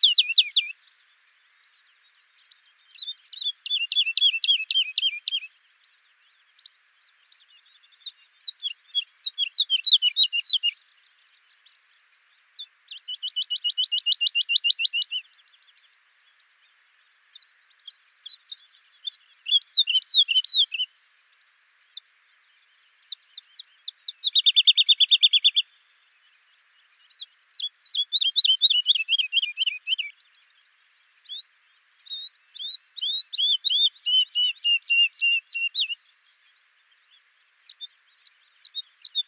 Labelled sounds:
Woodlark (Lullula arborea)
- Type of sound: song